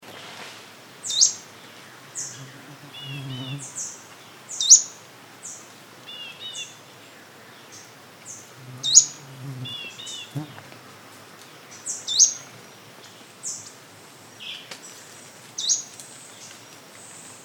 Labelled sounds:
Plain Xenops (Xenops minutus)
- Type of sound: call
- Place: Reserva Ecológica de Guapi Açu (REGUA), RJ, Brazil
- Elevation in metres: 30
- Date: 2014-09-05 12:21
- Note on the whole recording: Sharp upslurred calls from the forest trail on a breezy morning. Signal amplified several dB